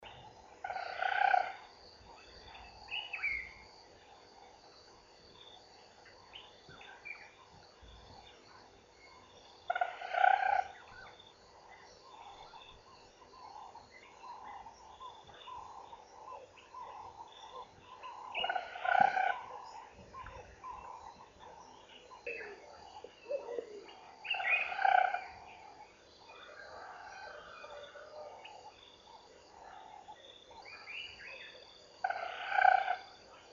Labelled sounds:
African Broadbill (Smithornis capensis)
- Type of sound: call
- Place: South Luangwa National Park Home, Zambia
- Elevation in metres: 510
- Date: 2004-05-01 06:00